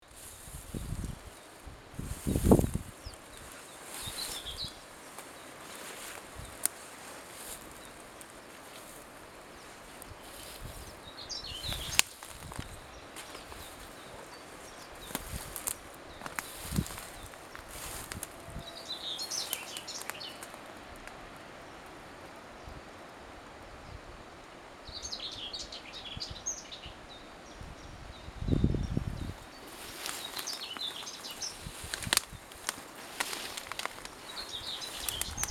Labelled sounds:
Common Whitethroat (Curruca communis)
- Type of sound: song
- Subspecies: communis
- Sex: male
- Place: Toky, Pidvolochys'kyi district, Ternopil's'ka oblast, Ukraine
- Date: 2020-05-17 19:26